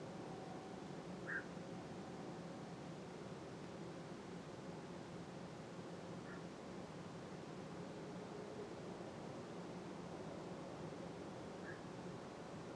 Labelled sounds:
Black-crowned Night Heron (Nycticorax nycticorax)
- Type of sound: flight call
- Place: Amersfoort, Amersfoort, Utrecht, Netherlands
- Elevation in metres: 30
- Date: 2019-07-02 01:25
- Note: any hints? night recording from my garden perhaps nycticorax nycticorax? the pauzes between calls was approximately 30 seconds, and have been shortened